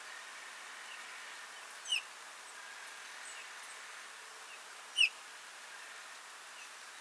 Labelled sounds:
Eurasian Bullfinch (Pyrrhula pyrrhula)
- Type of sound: call
- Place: Bielefeld, Sieben Hügel (near Bielefeld), Detmold, Nordrhein-Westfalen, Germany
- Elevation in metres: 140
- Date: 2020-11-09 06:00
- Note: Audiomoth v1.1.0 High pass filter 2.5k Hz